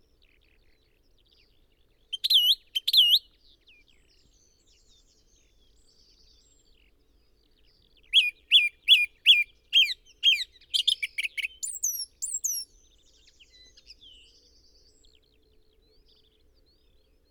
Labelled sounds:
Song Thrush (Turdus philomelos)
- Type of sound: song